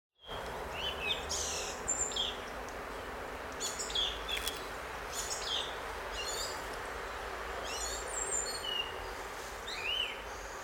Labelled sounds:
Song Thrush (Turdus philomelos)
- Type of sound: song
- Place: Whangarei, Whangarei District, Northland, New Zealand
- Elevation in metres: 20
- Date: 2018-07-16 17:30
- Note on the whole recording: Singing loudly in the canopy. Traffic noise attenuated. Previously misidentified as a Tui (see discussion on XC428591)